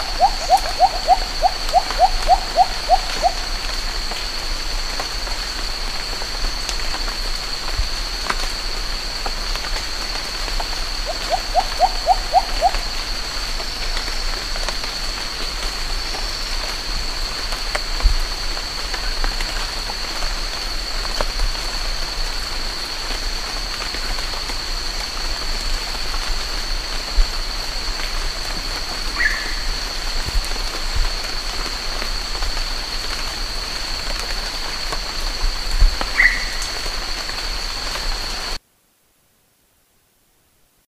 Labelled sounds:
Amboyna Cuckoo-Dove (Macropygia amboinensis)
- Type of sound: song